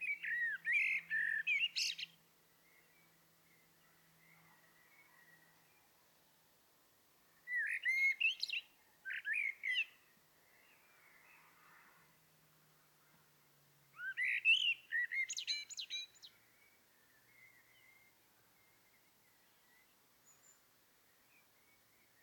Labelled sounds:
Common Blackbird (Turdus merula)
- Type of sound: song